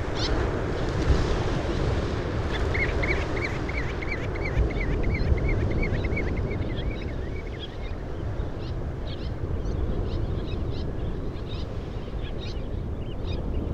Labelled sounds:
Common Ringed Plover (Charadrius hiaticula)
- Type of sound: call